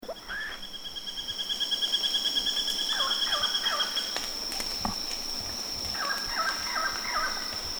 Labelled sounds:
Red-stained Woodpecker (Veniliornis affinis)
- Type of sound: song
- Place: Porto Seguro, Bahia, Brazil
- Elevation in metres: 80
- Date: 2012-05-17 07:00
- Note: FNJV 30024 - Casa da Floresta